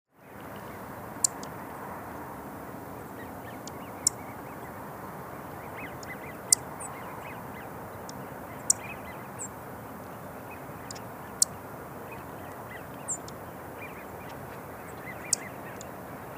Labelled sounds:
Savannah Sparrow (Passerculus sandwichensis)
- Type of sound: call
- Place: Tijuana Slough NWR, trail from south end of 5th street, Imperial Beach, California, United States
- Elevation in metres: 0
- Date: 2017-01-07 08:02